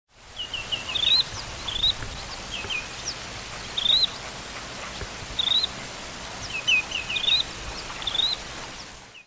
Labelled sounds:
Curlew Sandpiper (Calidris ferruginea)
- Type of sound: call
- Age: juvenile
- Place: Haapajärvi, Lappeenranta, South Karelia, Finland
- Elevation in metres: 50
- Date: 2011-08-30